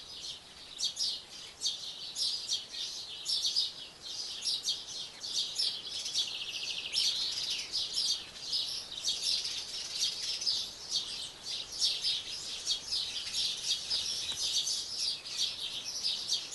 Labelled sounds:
House Sparrow (Passer domesticus)